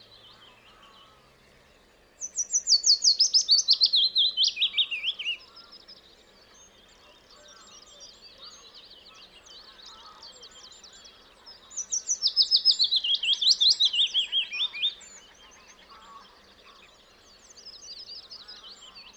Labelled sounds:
Willow Warbler (Phylloscopus trochilus)
- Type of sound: song